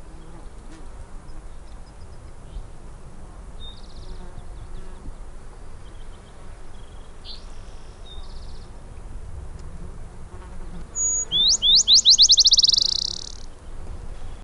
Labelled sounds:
Black-chinned Sparrow (Spizella atrogularis)
- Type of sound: song